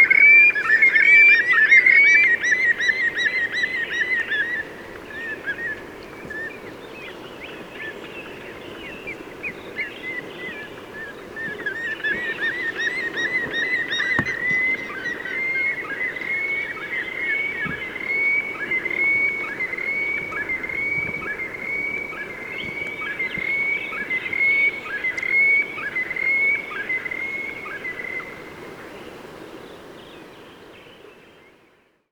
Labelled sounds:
Terek Sandpiper (Xenus cinereus)
- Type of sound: song